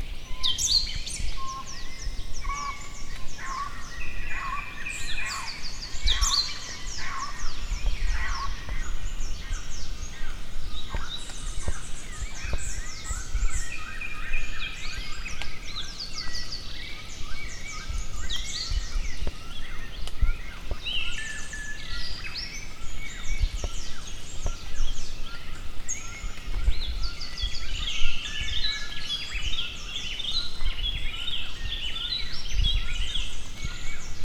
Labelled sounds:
Long-tailed Wood Partridge (Dendrortyx macroura)
- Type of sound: song